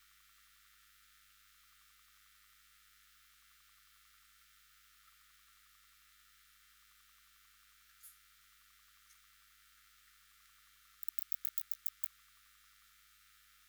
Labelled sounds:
Dodecanese Bright Bush-cricket (Poecilimon deplanatus)
- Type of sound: calling song